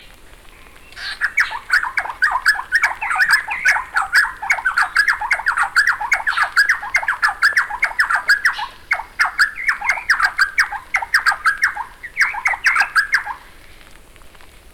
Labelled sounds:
Bicolored Wren (Campylorhynchus griseus)
- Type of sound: song
- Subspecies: albicilius
- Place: Guadeloupe area, Lara, Venezuela
- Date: 2000-07-22 09:00
- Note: ID certainty 100%. (Archiv. tape 111 side A track 32 seq. A)